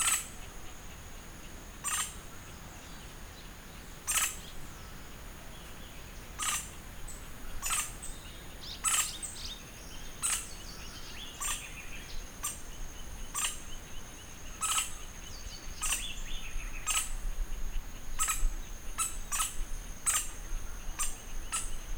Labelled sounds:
Crimson-crested Woodpecker (Campephilus melanoleucos)
- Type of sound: song